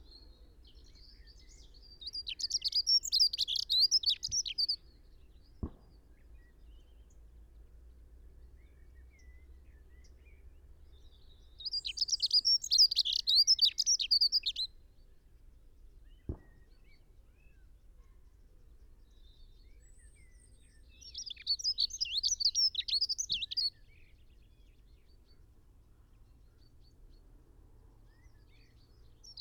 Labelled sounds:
Dunnock (Prunella modularis)
- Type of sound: song